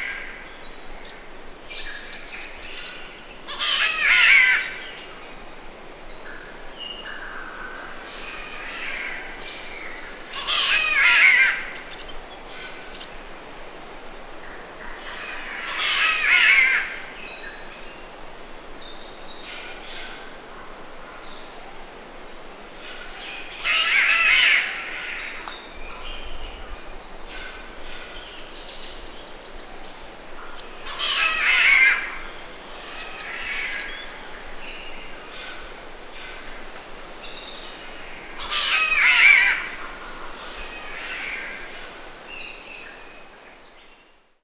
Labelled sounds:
Spotted Catbird (Ailuroedus maculosus)
- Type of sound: song